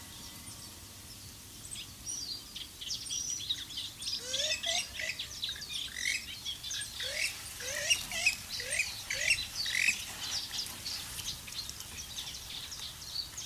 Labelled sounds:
African Reed Warbler (Acrocephalus baeticatus)
- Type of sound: song